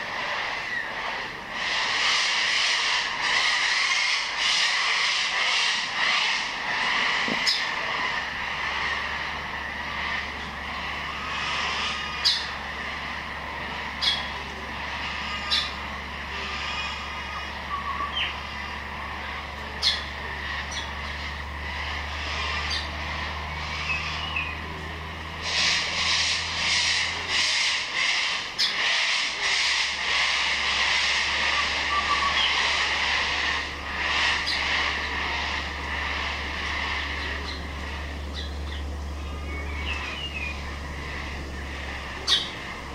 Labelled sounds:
Sulphur-crested Cockatoo (Cacatua galerita)
- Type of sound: call, flight call
- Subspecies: galerita
- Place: Cassowary House, Kuranda, Queensland, Australia
- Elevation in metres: 360
- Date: 2016-09-20 06:00
- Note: Calling loudly around 0600 just after sunrise, I think this raucous flock must have been roosting nearby